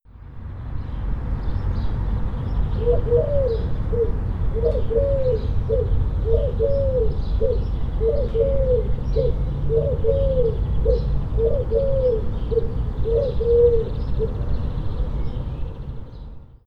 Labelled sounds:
Eurasian Collared Dove (Streptopelia decaocto)
- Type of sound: song
- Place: Tychy Hetmańska (near Tychy), Tychy, śląskie, Poland
- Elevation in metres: 260
- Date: 2019-05-28 04:40
- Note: Urban area, in my garden, low pass filter 900 Hz, 6 dB, ZOOM H1